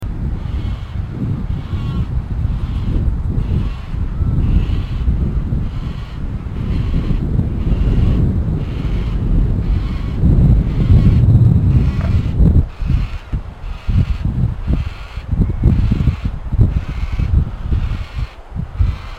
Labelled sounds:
Yellow-tailed Black Cockatoo (Zanda funerea)
- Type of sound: begging call
- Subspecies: funerea
- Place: Eden, Bega Valley Shire Council, New South Wales, Australia
- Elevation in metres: 50
- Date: 2014-01-19 11:00
- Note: A juvenile making a begging call in a tree